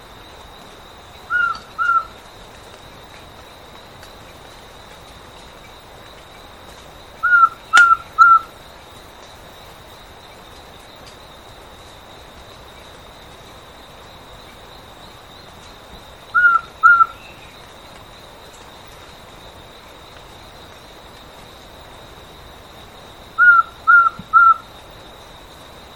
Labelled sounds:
East Brazilian Pygmy Owl (Glaucidium minutissimum)
- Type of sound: alarm call, song
- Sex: male
- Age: adult
- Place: Goiás Velho - Serra Dourada., Brazil
- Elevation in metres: 680
- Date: 2022-12-18 10:00